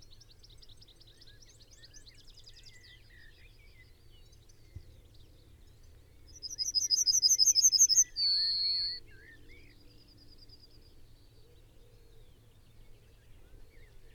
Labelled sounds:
Yellowhammer (Emberiza citrinella)
- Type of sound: song